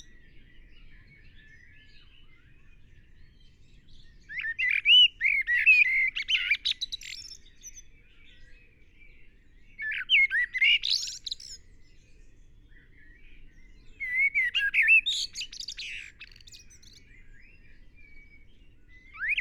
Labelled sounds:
Common Blackbird (Turdus merula)
- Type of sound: song